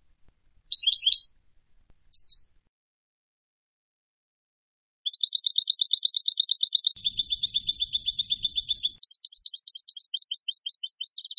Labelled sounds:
European Goldfinch (Carduelis carduelis)
- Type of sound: song